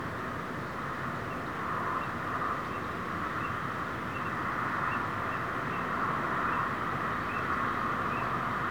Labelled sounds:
Eurasian Teal (Anas crecca)
- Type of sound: nocturnal flight call
- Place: Hachmühlen, Niedersachsen, Germany
- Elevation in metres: 110
- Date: 2021-02-26 21:24